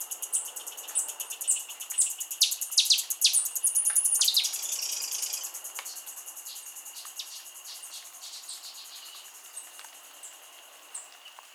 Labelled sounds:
Common Bush Tanager (Chlorospingus flavopectus)
- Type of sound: song